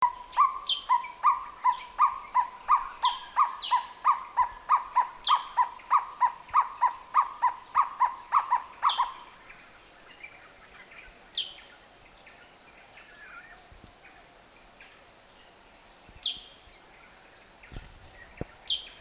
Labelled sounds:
Asian Barred Owlet (Glaucidium cuculoides)
- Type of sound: call
- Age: adult
- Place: Dawei (near Banchaung), Dawei, Tanintharyi Region, Myanmar
- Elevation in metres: 550
- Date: 2019-03-05 12:00